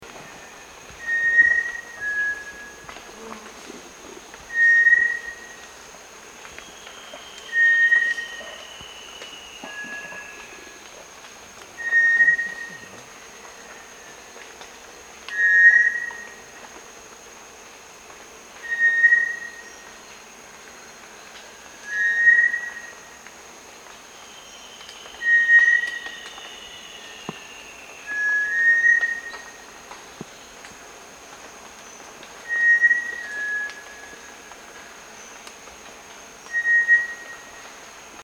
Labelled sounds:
Cinereous Tinamou (Crypturellus cinereus)
- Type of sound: song
- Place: Rio Chandless - Parque Estadual Chandless, Manoel Urbano - Acre, Brazil
- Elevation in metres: 180
- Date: 2019-05-07 06:30